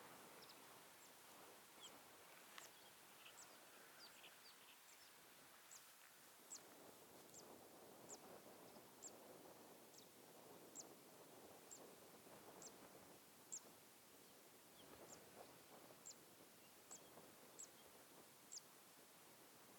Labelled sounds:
Zitting Cisticola (Cisticola juncidis)
- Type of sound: song
- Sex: male
- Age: adult
- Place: Boismont, Somme, Hauts-de-France, France
- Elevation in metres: 0
- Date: 2020-06-11 11:03